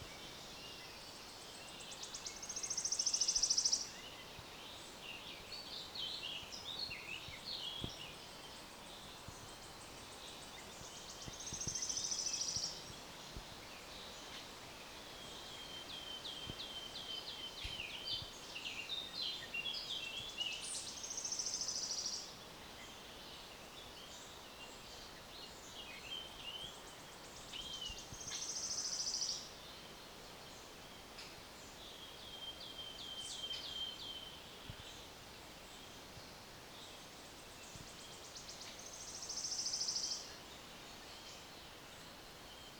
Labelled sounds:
Wood Warbler (Phylloscopus sibilatrix)
- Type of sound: song